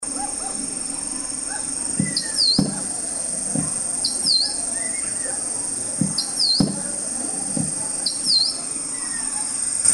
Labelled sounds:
Spot-tailed Nightjar (Hydropsalis maculicaudus)
- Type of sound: song
- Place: Puerto Lopez, Rio Humea (meta), Colombia
- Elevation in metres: 100
- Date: 2010-10-12 19:07